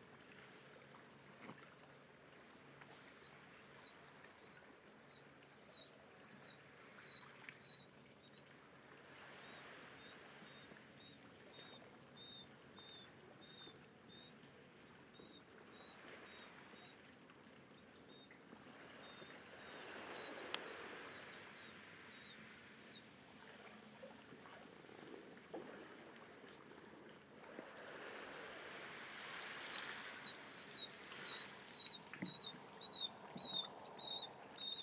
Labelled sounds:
Black Guillemot (Cepphus grylle)